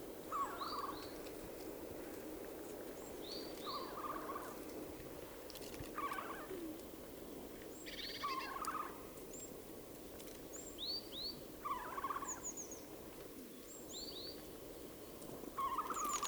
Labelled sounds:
Eurasian Jay (Garrulus glandarius)